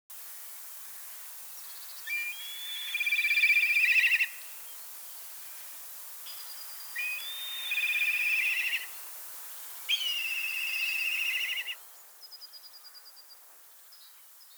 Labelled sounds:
Black Kite (Milvus migrans)
- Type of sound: call
- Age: adult
- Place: Grünsink (near Hofstetten), Landsberg/Lech, Upper Bavaria, Bavaria, Germany
- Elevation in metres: 650
- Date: 2023-04-25 09:02
- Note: calls in a big conifere in its breeding area. Also one hour later, wenn I passed again